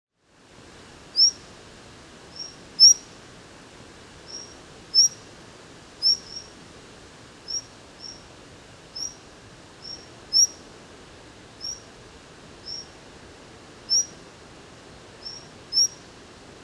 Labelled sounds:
Indian Blue Robin (Larvivora brunnea)